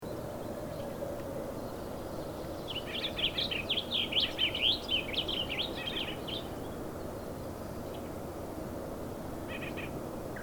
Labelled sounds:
Blue Grosbeak (Passerina caerulea)
- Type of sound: song
- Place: Eastside Bosque, So Valley, Bernalillo County, New Mexico, United States
- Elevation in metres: 1500
- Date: 2017-07-16 07:05
- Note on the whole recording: High up in cottonwood tree